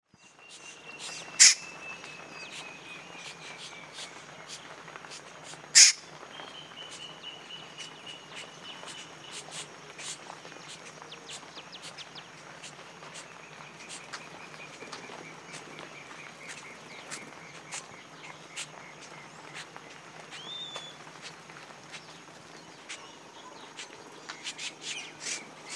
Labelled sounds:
Fasciated Wren (Campylorhynchus fasciatus)
- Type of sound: call
- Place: Humedal Tembladera, El Oro, Ecuador
- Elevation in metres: 10
- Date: 2018-08-04 08:30